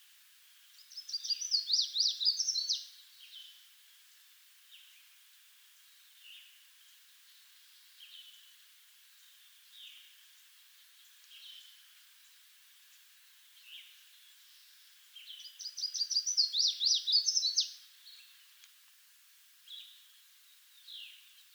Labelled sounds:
Red-faced Warbler (Cardellina rubrifrons)
- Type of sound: song